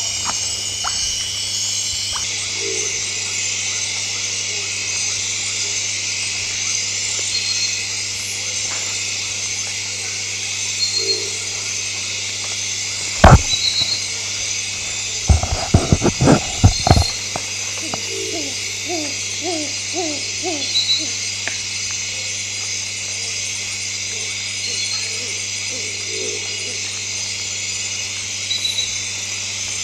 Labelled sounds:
Mottled Owl (Strix virgata)
- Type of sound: call